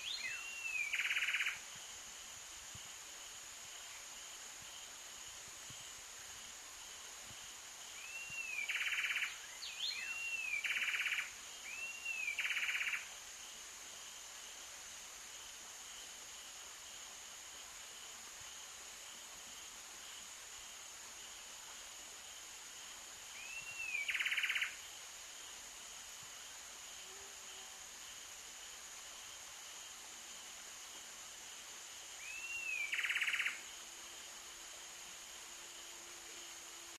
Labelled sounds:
Coraya Wren (Pheugopedius coraya)
- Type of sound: song